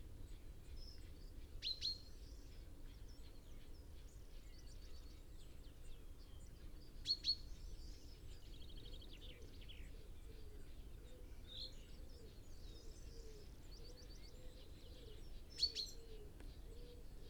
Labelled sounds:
Common Chaffinch (Fringilla coelebs)